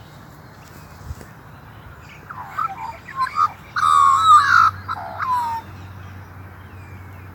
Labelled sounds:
Australian Magpie (Gymnorhina tibicen)
- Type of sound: song
- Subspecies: tibicen
- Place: Aspley, Brisbane City, Queensland, Australia
- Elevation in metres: 30
- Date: 2020-06-21 08:39